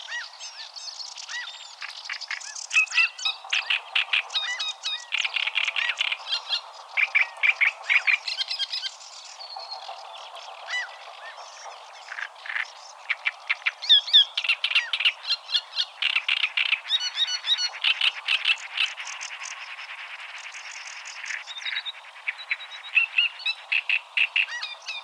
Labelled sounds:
Great Reed Warbler (Acrocephalus arundinaceus)
- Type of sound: song